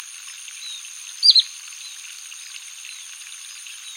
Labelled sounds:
Wood Sandpiper (Tringa glareola)
- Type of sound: call
- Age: adult
- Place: Peninsular Malaysia (Sg Balang), Johor, Malaysia
- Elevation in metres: 0
- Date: 2022-11-27 10:30